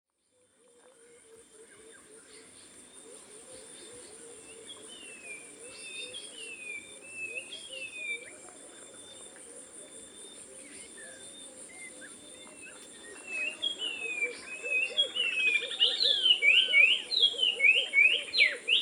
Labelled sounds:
Oriole Warbler (Hypergerus atriceps)
- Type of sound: alarm call, song
- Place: Brenu beach road, Ghana
- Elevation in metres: 10
- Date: 2017-11-09 07:07